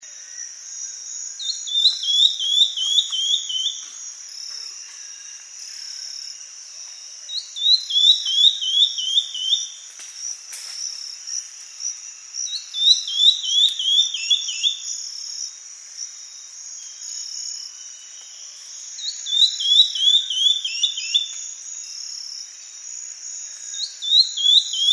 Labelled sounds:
Dusky Leaftosser (Sclerurus obscurior)
- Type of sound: song
- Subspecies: macconnelli
- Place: ZF3, Km 41, Manaus, Brazil
- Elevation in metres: 130
- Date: 2015-09-10 07:00
- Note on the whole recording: Response to playback from a bird perched against trunk, about 1m up. Bret Whitney recording simultaneously